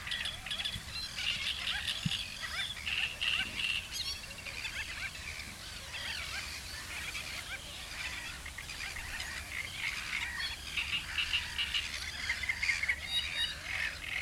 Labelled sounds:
Gull-billed Tern (Gelochelidon nilotica)
- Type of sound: flight call
- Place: Montsià (near Els Muntells), Tarragona, Catalunya, Spain
- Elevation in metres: 0
- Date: 2022-05-22 07:30